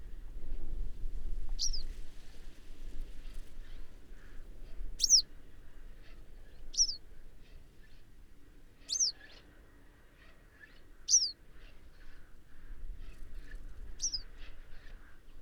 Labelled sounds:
Western Yellow Wagtail (Motacilla flava)